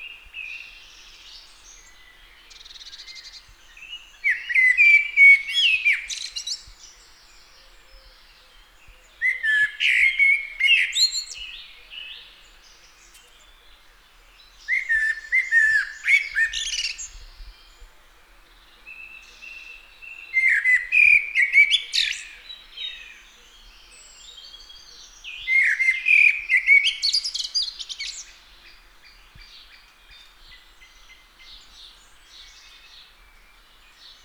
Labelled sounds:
Common Blackbird (Turdus merula)
- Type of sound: song